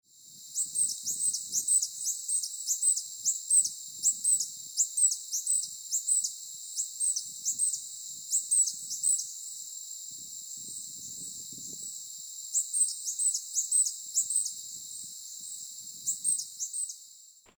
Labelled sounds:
Blue-throated Sapphire (Chlorestes eliciae)
- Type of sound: song
- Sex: male
- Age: adult
- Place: Playa del Rey wetlands, Puntarenas, Costa Rica
- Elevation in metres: 10
- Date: 2023-09-05 13:30